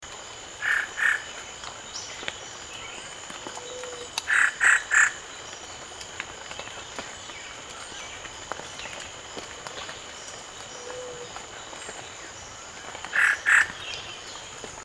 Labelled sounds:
Great Antshrike (Taraba major)
- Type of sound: call
- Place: Amazonia Lodge, Manu, Madre de Dios, Peru
- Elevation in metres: 480
- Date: 2016-12-27